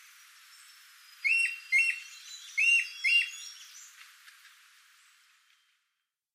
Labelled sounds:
Yellow-browed Woodpecker (Piculus aurulentus)
- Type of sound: call
- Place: Macaé de Cima, Nova Friburgo, RJ, Brazil
- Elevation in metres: 950
- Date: 2015-09-01 12:00